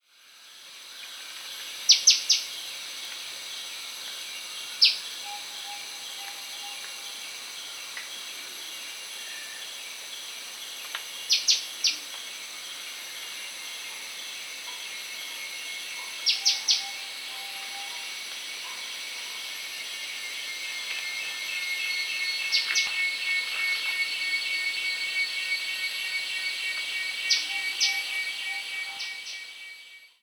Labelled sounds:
Purple-naped Sunbird (Kurochkinegramma hypogrammicum)
- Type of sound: call
- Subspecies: hypogrammicum
- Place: Rainforest Discovery Centre, Sandakan, Sabah, Malaysia
- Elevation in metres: 50
- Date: 2017-12-24 08:13